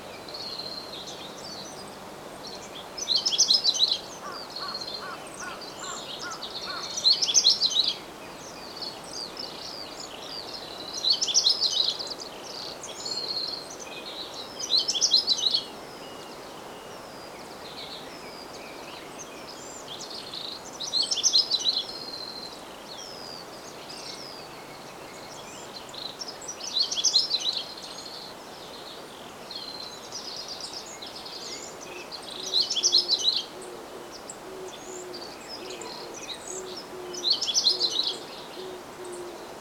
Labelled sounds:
Long-tailed Rosefinch (Carpodacus sibiricus)
- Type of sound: song